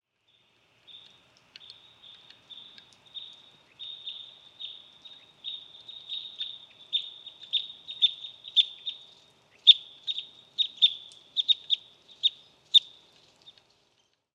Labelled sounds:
Parrot Crossbill (Loxia pytyopsittacus)
- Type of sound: flight call
- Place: Kåddis, Umeå, Västerbottens län, Sweden
- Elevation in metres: 60
- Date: 2023-09-16 08:00
- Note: SNR 55dB (ISO/ITU). Call type N21